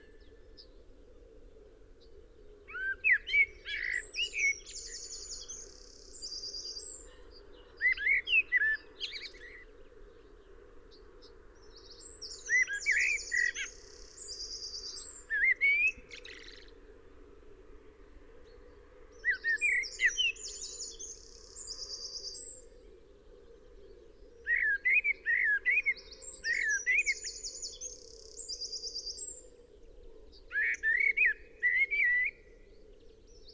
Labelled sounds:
Common Blackbird (Turdus merula)
- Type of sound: song
- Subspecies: merula
- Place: Ryedale District, (near Helperthorpe), North Yorkshire, England, United Kingdom
- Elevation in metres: 80
- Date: 2019-03-29 05:38